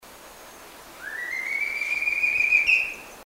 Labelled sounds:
Red-capped Coua (Coua ruficeps)
- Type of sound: call
- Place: Berenty Reserve, Toliara Prov., Madagascar
- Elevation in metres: 160
- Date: 2013-12-11 09:00
- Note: Also split as Green-capped Coua Coua olivaceiceps